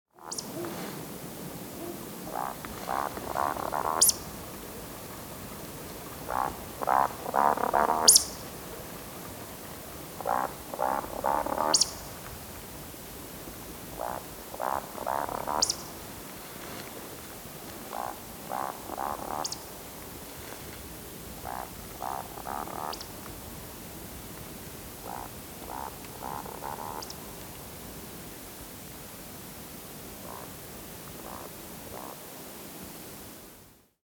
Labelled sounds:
Eurasian Woodcock (Scolopax rusticola)
- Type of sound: flight call, song
- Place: Väänikvere, Tartu Parish, Tartu maakond, Estonia
- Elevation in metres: 60
- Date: 2019-05-08 22:43